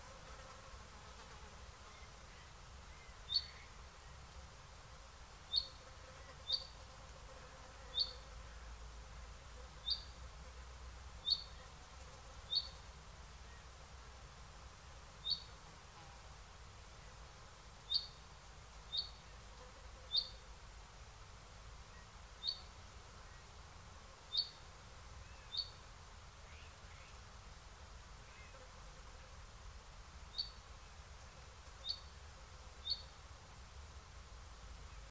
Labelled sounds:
Common Chaffinch (Fringilla coelebs)
- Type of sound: call